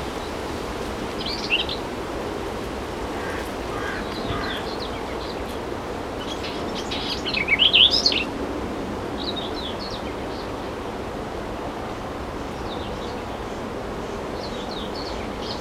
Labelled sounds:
Garden Warbler (Sylvia borin)
- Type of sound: song